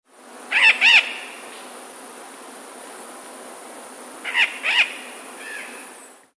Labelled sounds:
Blue-winged Macaw (Primolius maracana)
- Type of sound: call
- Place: Brazil PN Itatiaia, Rio de Janeiro, Brazil
- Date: 1990-09-25